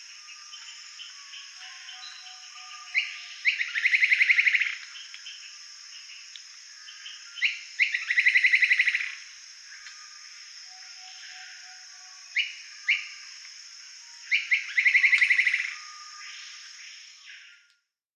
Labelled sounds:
Brown-rumped Foliage-gleaner (Automolus melanopezus)